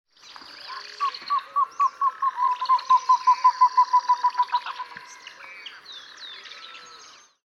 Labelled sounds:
Black-legged Seriema (Chunga burmeisteri)
- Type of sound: song
- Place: North-east of Taco Pozo, Chaco, Argentina
- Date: 2013-10-23 07:00